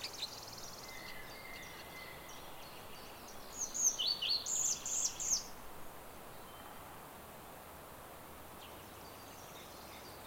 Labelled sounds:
European Pied Flycatcher (Ficedula hypoleuca)
- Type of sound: song